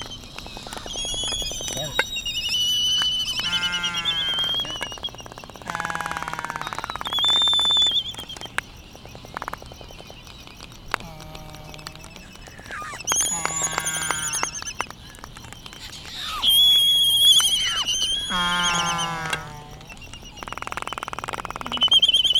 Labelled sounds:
Laysan Albatross (Phoebastria immutabilis)